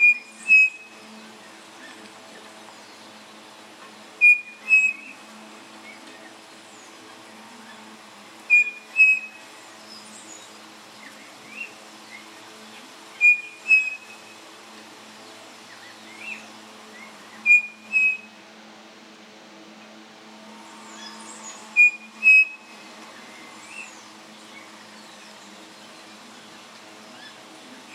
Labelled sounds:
Striped Cuckoo (Tapera naevia)
- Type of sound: song